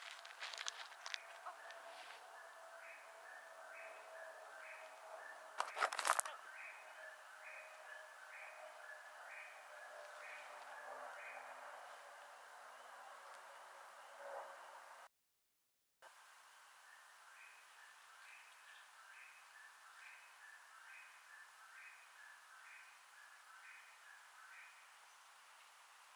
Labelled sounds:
Eastern Whip-poor-will (Antrostomus vociferus)
- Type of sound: song
- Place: Pittsburgh, Allegheny County, Pennsylvania, United States
- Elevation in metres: 320
- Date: 2020-04-25 20:30